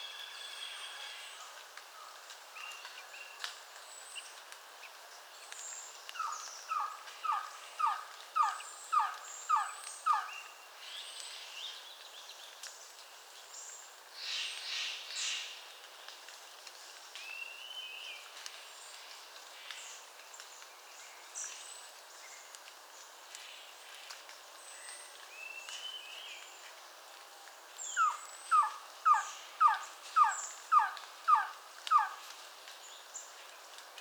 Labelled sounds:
Mountain Trogon (Trogon mexicanus)
- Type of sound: song